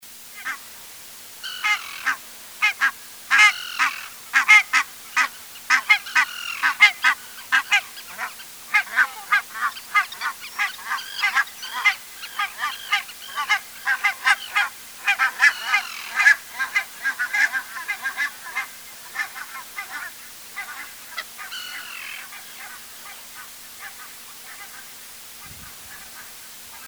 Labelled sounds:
Barnacle Goose (Branta leucopsis)
- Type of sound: flight call
- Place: Hallands Väderö, Sweden
- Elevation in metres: 5
- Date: 2016-05-20 15:30
- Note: 3 birds in flight coming in to land on beach. Several pairs with recently hatched chicks seen in the vicinity